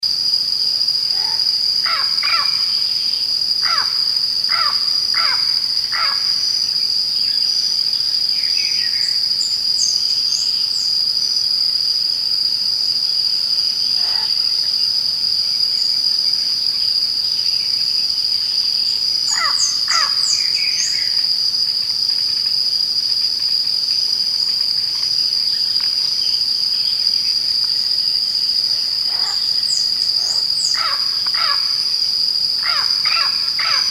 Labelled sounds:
Turquoise-fronted Amazon (Amazona aestiva)
- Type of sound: call
- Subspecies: xanthopteryx
- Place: Salta: Pacha K'Anchay, entrance road to PN El Rey, Argentina
- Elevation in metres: 830
- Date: 2019-01-27 07:05
- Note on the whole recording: Perched pair